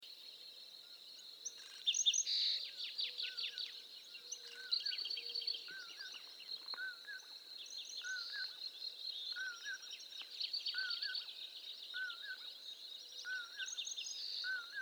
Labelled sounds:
Common Poorwill (Phalaenoptilus nuttallii)
- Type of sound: call, song
- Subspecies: adustus
- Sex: female, male
- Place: Leslie Canyon National Wildlife Refuge, Cochise County, Arizona, United States
- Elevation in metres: 1400
- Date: 2021-09-08 05:18
- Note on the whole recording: multiple birds singing, mostly distantly, with a couple of excited songs, but best for grip calls after 1:30 and especially 1:45, again after 2:20, by a foraging bird that looked dark like a female, grip calls given in flight; dawn on west slope of desert vegetation with ocotillos and scrub